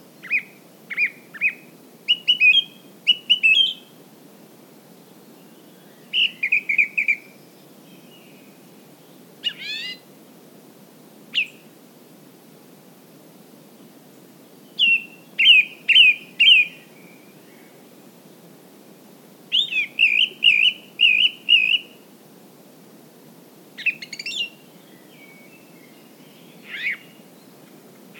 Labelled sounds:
Song Thrush (Turdus philomelos)
- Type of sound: song